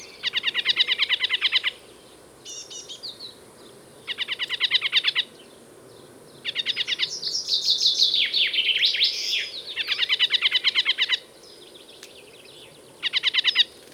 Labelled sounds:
Krüper's Nuthatch (Sitta krueperi)
- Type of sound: song
- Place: Lesbos Prefecture (near Achladeri), North Aegean, Egeo, Greece
- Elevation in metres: 10
- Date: 2016-05-30 11:00
- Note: Probably song